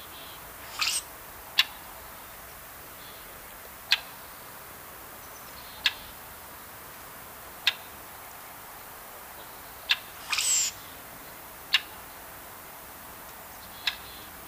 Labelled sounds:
Brewer's Blackbird (Euphagus cyanocephalus)